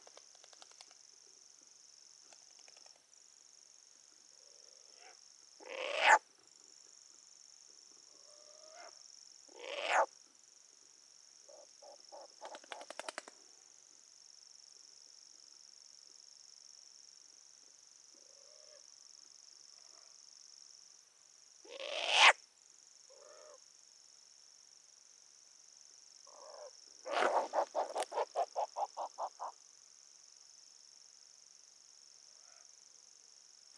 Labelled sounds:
Short-eared Owl (Asio flammeus)
- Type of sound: call
- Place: Lawki Swamp, Biebrza NP, Gm. Trzcianne, moniecki, podlaskie, Poland
- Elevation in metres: 100
- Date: 2020-06-20 20:20
- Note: swamp, finally bird (female?) fly out